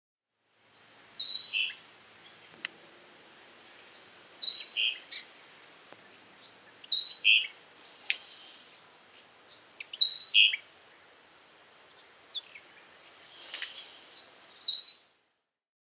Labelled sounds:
Brown Thornbill (Acanthiza pusilla)
- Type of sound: song
- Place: Barren Grounds, New South Wales, Australia
- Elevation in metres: 600
- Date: 2012-10-16 09:30